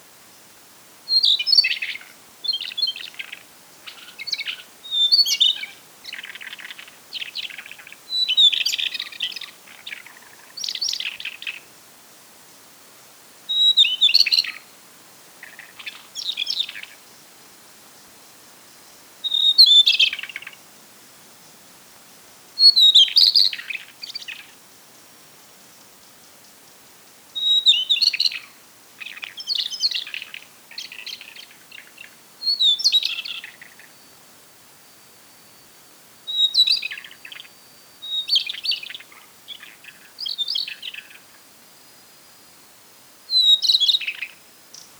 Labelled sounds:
Taiwan Shortwing (Brachypteryx goodfellowi)
- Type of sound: song, subsong
- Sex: male
- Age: adult
- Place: 石山引水道, Nantou County, Taiwan
- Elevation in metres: 2300
- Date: 1983-04-12 09:20
- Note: One male in conifer forest with dense stands of dwarf bamboo at 2300m. After play-back of song